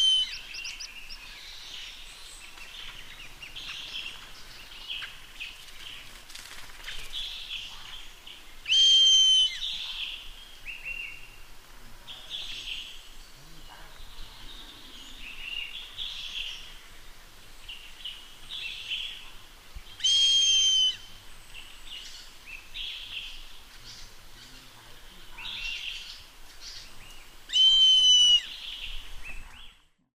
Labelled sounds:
Madagascar Harrier-Hawk (Polyboroides radiatus)
- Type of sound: call